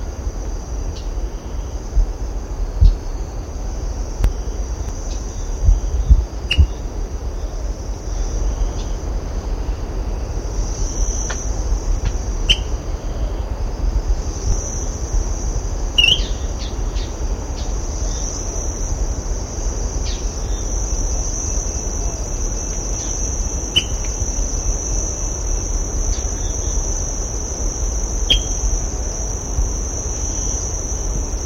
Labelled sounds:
Scale-crested Pygmy Tyrant (Lophotriccus pileatus)
- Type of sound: song